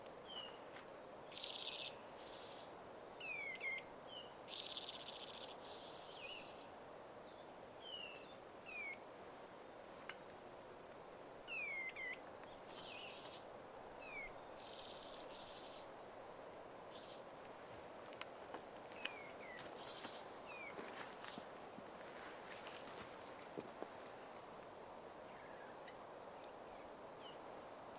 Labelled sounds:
Taiwan Barwing (Actinodura morrisoniana)
- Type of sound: call
- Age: adult
- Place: Taiwan, Chiayi County, Taiwan Province
- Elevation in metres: 2800
- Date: 2011-05-21 11:59